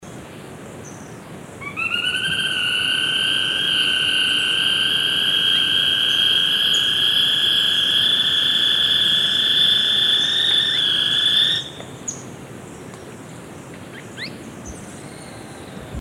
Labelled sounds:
Spillmann's Tapaculo (Scytalopus spillmanni)
- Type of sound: song
- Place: Cotopaxi: Las Palmas, Ecuador
- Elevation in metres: 2300
- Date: 1997-08-28 06:15